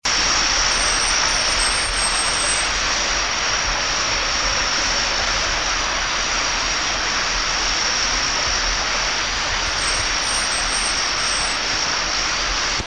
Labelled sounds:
Sierra Madre Ground Warbler (Robsonius thompsoni)
- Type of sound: song
- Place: Hamut, Luzon, Philippines